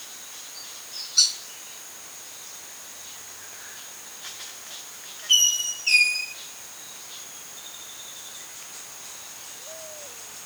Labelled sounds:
Great-tailed Grackle (Quiscalus mexicanus)
- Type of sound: song